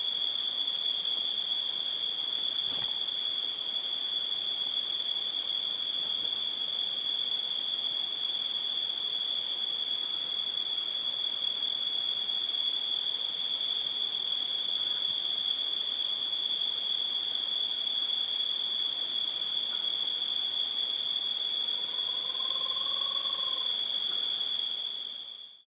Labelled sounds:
West Peruvian Screech Owl (Megascops roboratus)
- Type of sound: song